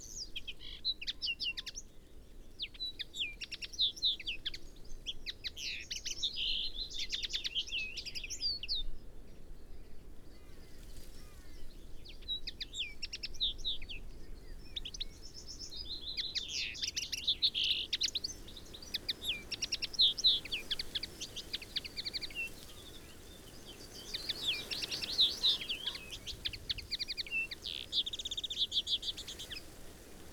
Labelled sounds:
Common Linnet (Linaria cannabina)
- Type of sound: song